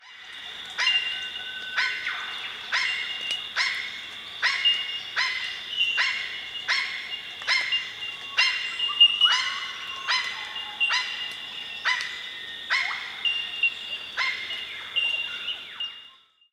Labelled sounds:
Noisy Friarbird (Philemon corniculatus)
- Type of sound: call
- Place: Dharug National Park (near Gunderman), New South Wales, Australia
- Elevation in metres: 220
- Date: 2015-03-20 08:00